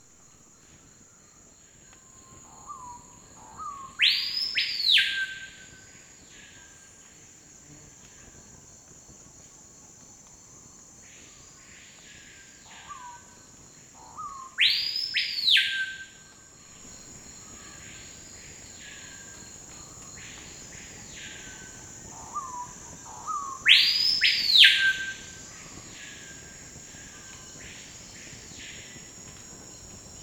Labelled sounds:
Screaming Piha (Lipaugus vociferans)
- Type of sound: song
- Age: adult
- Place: Tierra Blanca, Loreto, Peru
- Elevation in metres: 170
- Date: 2014-06-14 08:00